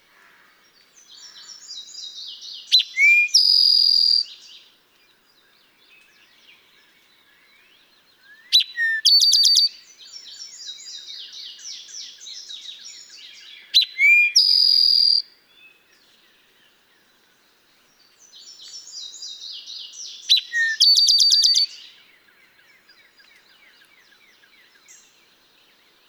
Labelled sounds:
Eastern Towhee (Pipilo erythrophthalmus)
- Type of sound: dawn song